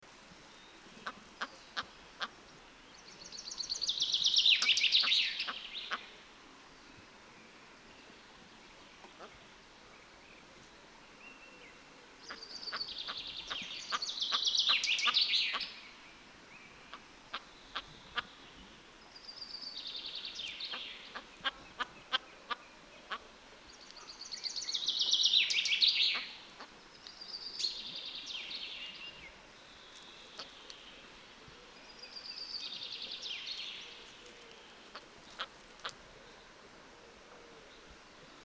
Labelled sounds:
Western Capercaillie (Tetrao urogallus)
- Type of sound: call
- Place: Tivedens National Park, Västergötland, Sweden
- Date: 2011-04-22 06:58
- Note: Call from female at ground